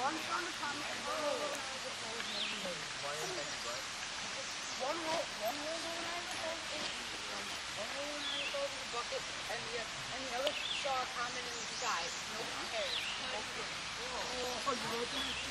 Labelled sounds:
Yellow-throated Vireo (Vireo flavifrons)
- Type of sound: song